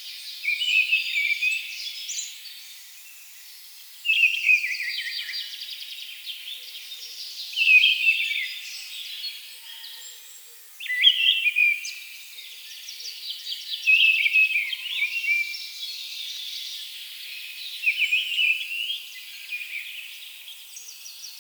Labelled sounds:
Mistle Thrush (Turdus viscivorus)
- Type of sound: song